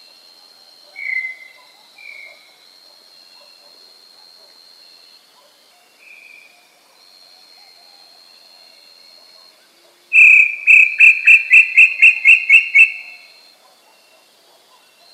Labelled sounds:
Brown Tinamou (Crypturellus obsoletus)
- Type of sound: song